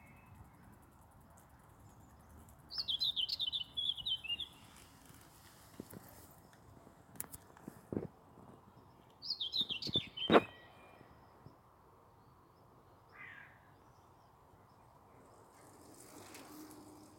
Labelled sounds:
Common Whitethroat (Curruca communis)
- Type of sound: song